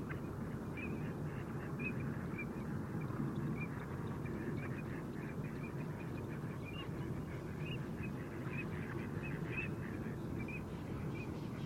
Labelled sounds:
Eurasian Teal (Anas crecca)
- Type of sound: call